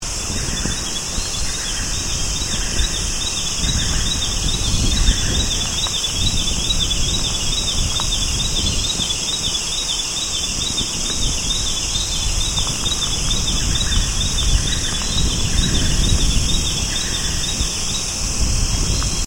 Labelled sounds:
Green-backed Gerygone (Gerygone chloronota)
- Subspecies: chloronota
- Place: Mile 38, Freeport, Mimika, Papua, Indonesia
- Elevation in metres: 200
- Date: 2000-08-06 17:00